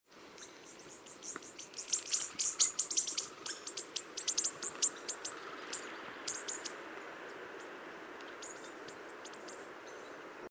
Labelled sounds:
Plum-faced Lorikeet (Oreopsittacus arfaki)
- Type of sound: call
- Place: Lake Habbema, Snow Mountains, Papua, Indonesia
- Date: 2009-07-18